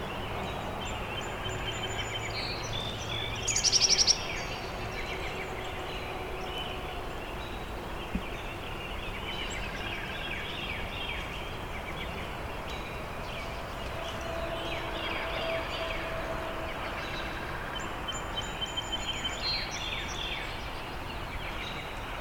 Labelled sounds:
Carolina Chickadee (Poecile carolinensis)